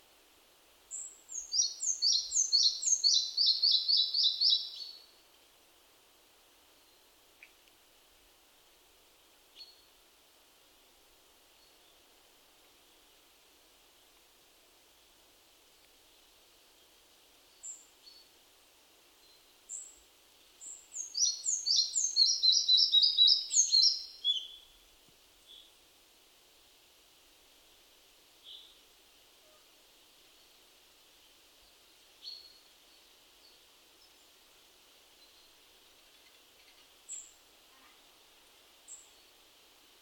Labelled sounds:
Red-breasted Flycatcher (Ficedula parva)
- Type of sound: song
- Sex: male
- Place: Stolowe Mts. National Park (near Kudowa-Zdrój), Kłodzko County, Lower Silesian Voivodeship, Poland
- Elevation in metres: 700
- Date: 2019-05-14 13:40
- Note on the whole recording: only 4 songs in 2 min